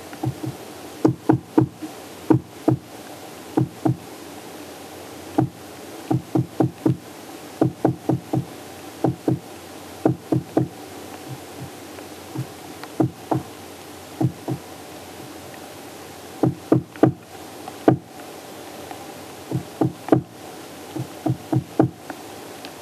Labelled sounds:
Black Woodpecker (Dryocopus martius)
- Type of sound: drumming